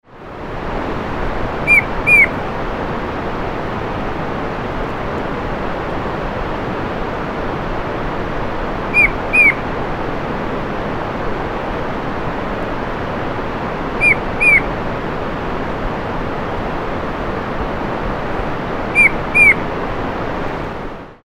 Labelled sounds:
Urubamba Antpitta (Grallaria occabambae)
- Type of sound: song
- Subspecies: occabambae
- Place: Carrizales, Abra Malaga Area, Cusco, Peru
- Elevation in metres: 3200
- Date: 2008-04-14 8:30